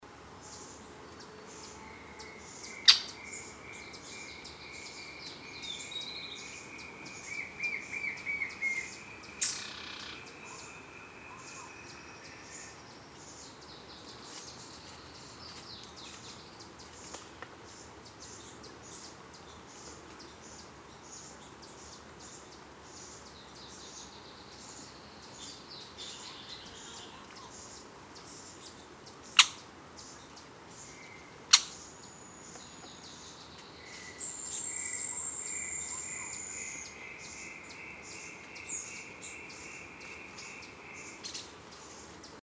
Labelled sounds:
Canebrake Groundcreeper (Clibanornis dendrocolaptoides)
- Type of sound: call
- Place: Estrada da Graciosa, Paraná state, Brazil
- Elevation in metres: 850
- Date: 2002-07-03 08:01